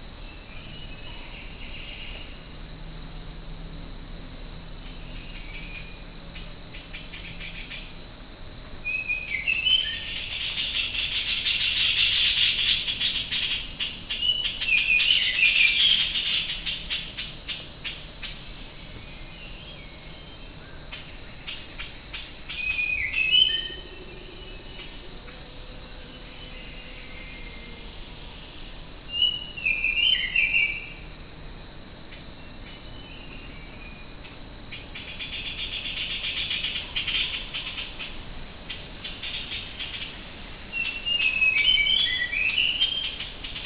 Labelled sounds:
Pale Blue Flycatcher (Cyornis unicolor)
- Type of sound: song